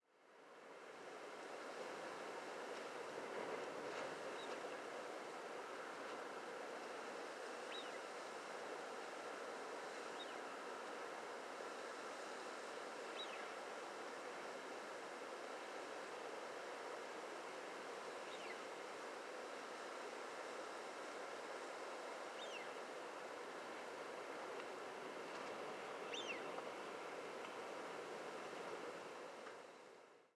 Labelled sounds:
Eurasian Wigeon (Mareca penelope)
- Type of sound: nocturnal flight call
- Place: Landsort, Nynäshamn Municipality, Stockholms län, Sweden
- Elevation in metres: 10
- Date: 2022-10-22 23:00